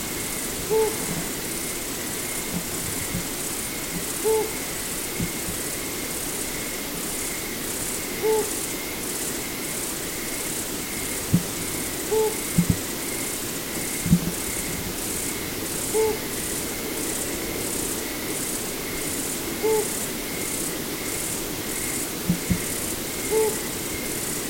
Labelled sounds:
Flammulated Owl (Psiloscops flammeolus)
- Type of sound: call